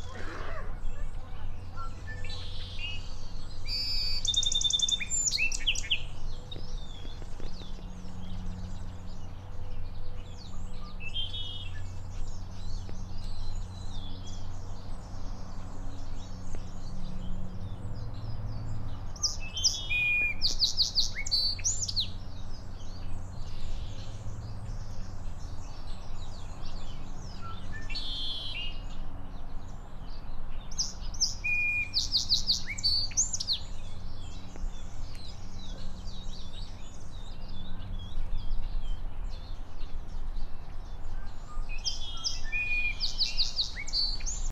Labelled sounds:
Song Sparrow (Melospiza melodia)